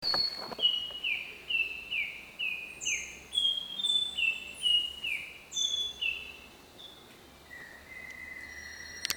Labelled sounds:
Northern Nightingale-Wren (Microcerculus philomela)
- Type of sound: song
- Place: Parque Nacional La Muralla, Olancho, Honduras
- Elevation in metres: 900
- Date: 2016-07-28 07:00